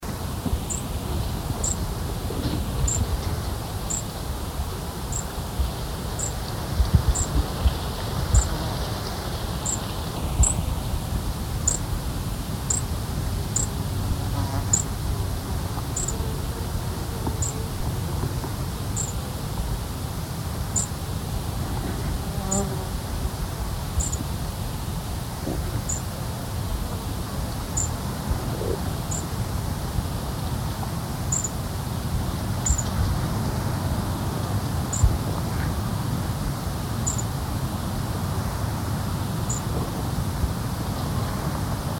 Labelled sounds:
Sapphire-vented Puffleg (Eriocnemis luciani)
- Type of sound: call
- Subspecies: luciani
- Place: Pichincha: Yanacocha, Volcán Pichincha, Ecuador
- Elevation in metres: 3460
- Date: 1994-06-19 9:20